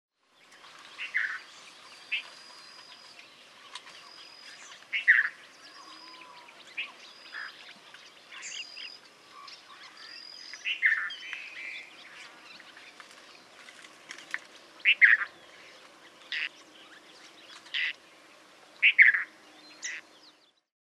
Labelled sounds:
Red-vented Bulbul (Pycnonotus cafer)